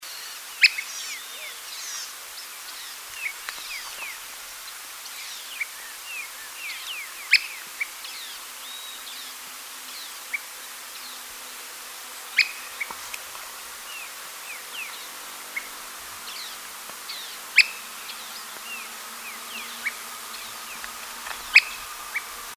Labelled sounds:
Brown-crested Flycatcher (Myiarchus tyrannulus)
- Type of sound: call
- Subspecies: tyrannulus
- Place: Peru 10km west of Bagua Grande, Amazonas, Peru
- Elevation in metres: 550
- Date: 2003-09-06 07:10